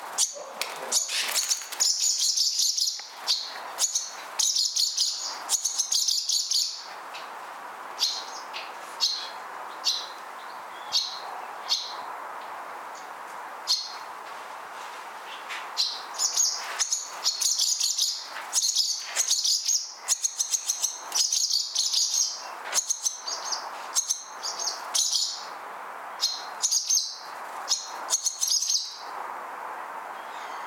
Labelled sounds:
Barn Swallow (Hirundo rustica)
- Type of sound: begging call, call
- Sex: female, male
- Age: juvenile
- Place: Harper's Island, County Cork, Ireland
- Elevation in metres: 0
- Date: 2018-07-28 17:11
- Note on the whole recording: Begging calls from a fledged juvenile Barn Swallow inside in the observation hide at Harper's Island, with calls from its attending parents also. High pass filter applied below 2kHz because of the low background drone of traffic, which still detracts from the recording somewhat